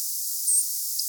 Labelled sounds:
Red Fox Sparrow (Passerella iliaca)
- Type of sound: flight call
- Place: Sandy Hook, Monmouth Co., NJ, United States
- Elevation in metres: 0
- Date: 2021-12-30 07:30
- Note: Maritime environment